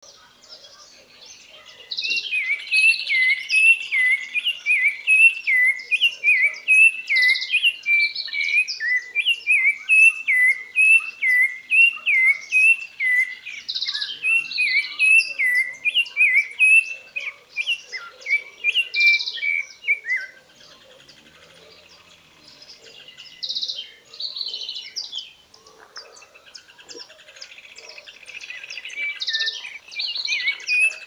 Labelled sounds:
Rufous-bellied Thrush (Turdus rufiventris)
- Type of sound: song
- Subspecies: rufiventris
- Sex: male
- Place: Balneário Santo Antônio, Praia do Laranjal, Pelotas, Rio Grande do Sul, Brazil
- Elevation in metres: 0
- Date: 2015-10-23 06:00